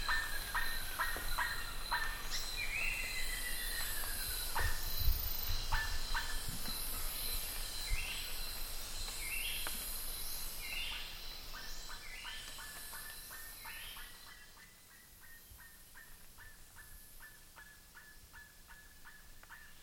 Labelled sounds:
Cauca Guan (Penelope perspicax)
- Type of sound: alarm call